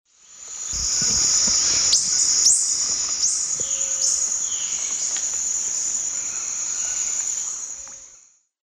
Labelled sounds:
White-bearded Hermit (Phaethornis hispidus)
- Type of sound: flight call
- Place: Sucumbíos: 'La Selva Jungle Lodge', n bank Río Napo, Ecuador
- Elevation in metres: 220